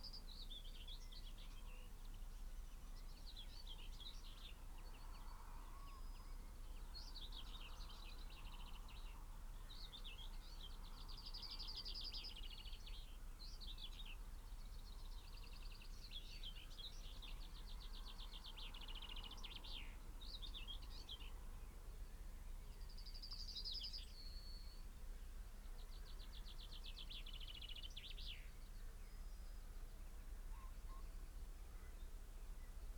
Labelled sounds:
Common Whitethroat (Curruca communis)
- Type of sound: song